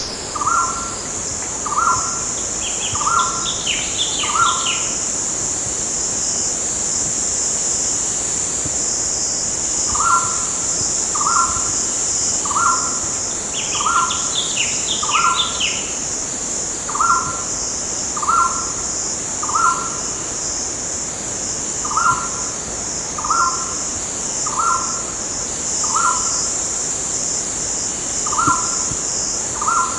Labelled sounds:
Greyish-crowned Leafbird (Chloropsis lazulina)
- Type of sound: song
- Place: Bach Ma National Park, Vietnam
- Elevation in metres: 1000
- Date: 2000-04-26